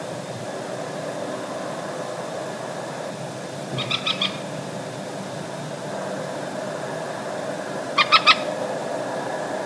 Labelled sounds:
Common Moorhen (Gallinula chloropus)
- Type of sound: nocturnal flight call
- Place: Home, Highland Council, Scotland, United Kingdom
- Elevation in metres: 70
- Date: 2020-05-06 00:30